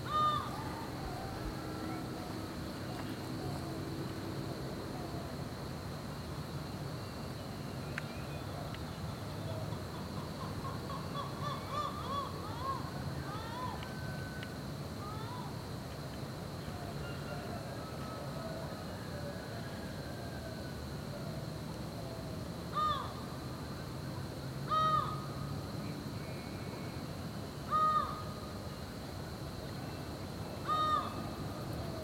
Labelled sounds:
Laughing Falcon (Herpetotheres cachinnans)
- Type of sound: song